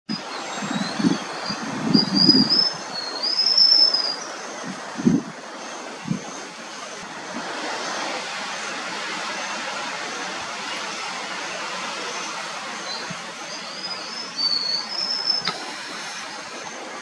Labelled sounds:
White-naped Xenopsaris (Xenopsaris albinucha)
- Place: Taratara, Venezuela
- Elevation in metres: 40
- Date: 2021-04-21 09:00